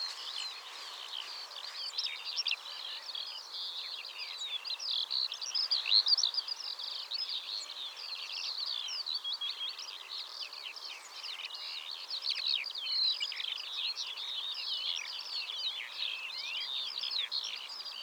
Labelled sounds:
Cirl Bunting (Emberiza cirlus)
- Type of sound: flight call
- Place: Villepreux, Yvelines, Île-de-France, France
- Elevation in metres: 80
- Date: 2020-04-07 07:00